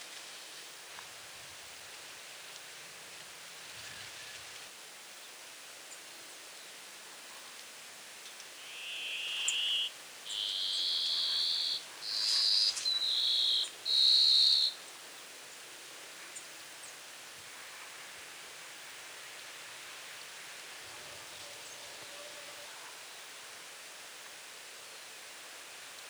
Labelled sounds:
Plain-colored Seedeater (Catamenia inornata)
- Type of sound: song